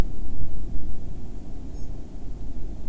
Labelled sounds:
Spotted Flycatcher (Muscicapa striata)
- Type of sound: call, flight call, nocturnal flight call
- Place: Flamborough, East Riding of Yorkshire, England, United Kingdom
- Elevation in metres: 50
- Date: 2021-05-11 23:45